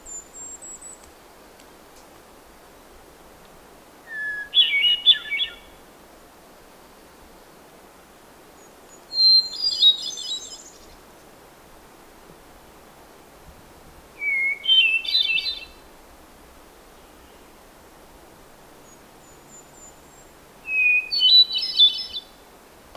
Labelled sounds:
Hermit Thrush (Catharus guttatus)
- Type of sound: song